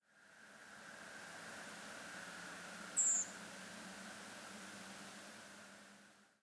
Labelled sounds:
Redwing (Turdus iliacus)
- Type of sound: flight call
- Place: Tychy Hetmańska (near Tychy), Tychy, śląskie, Poland
- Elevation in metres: 260
- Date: 2019-10-21 02:09